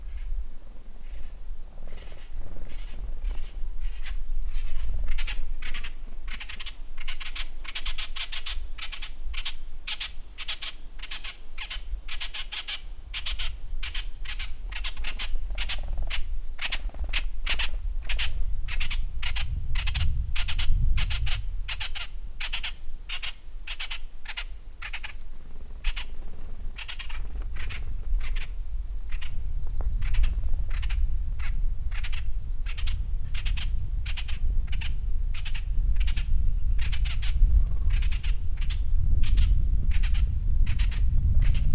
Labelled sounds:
Grey-barred Wren (Campylorhynchus megalopterus)
- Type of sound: call, song
- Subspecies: nelsoni
- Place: Yuvila, Santa Catarina Ixtepeji, Oaxaca, Mexico
- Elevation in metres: 2900
- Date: 2007-05-29 14:00